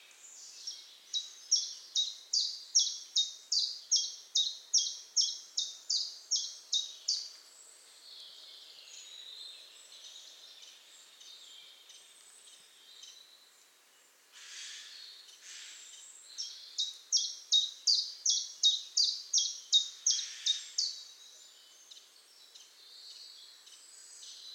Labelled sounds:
Common Chiffchaff (Phylloscopus collybita)
- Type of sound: song
- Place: Saint-Hilarion, Yvelines, Île-de-France, France
- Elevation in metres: 170
- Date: 2020-06-02 10:00